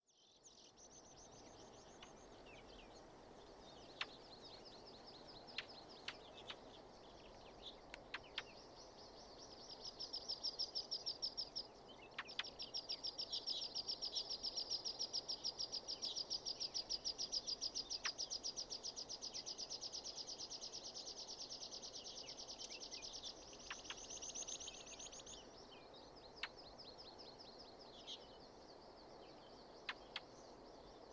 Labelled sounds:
Ring Ouzel (Turdus torquatus)
- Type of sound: alarm call
- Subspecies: alpestris
- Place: Passo Gardena, Trentino-Alto Adige, Italy
- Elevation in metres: 2200
- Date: 2022-06-24 06:00